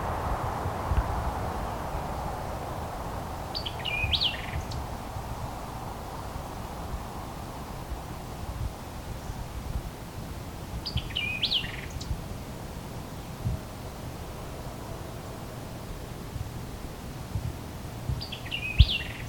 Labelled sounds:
White-eyed Vireo (Vireo griseus)
- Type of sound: song